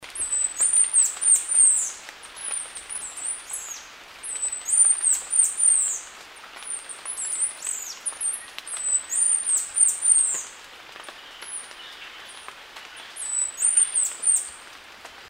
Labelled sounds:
Chestnut-capped Brushfinch (Arremon brunneinucha)
- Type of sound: song
- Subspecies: elsae
- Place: Estación Biológica Las Cruces, San Vito de Coto Brus, Puntarenas, Costa Rica
- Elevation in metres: 1500
- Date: 2012-07-06